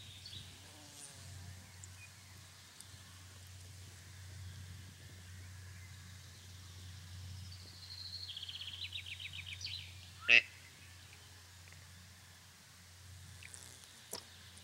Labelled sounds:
Gadwall (Mareca strepera)
- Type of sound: call